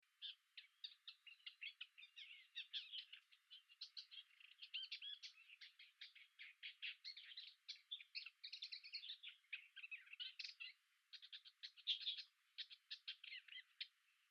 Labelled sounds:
Thick-billed Warbler (Arundinax aedon)
- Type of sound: subsong
- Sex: male
- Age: adult
- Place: Luojing Water Conservation Forest, Shanghai, China
- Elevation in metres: 0
- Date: 2020-05-16 09:13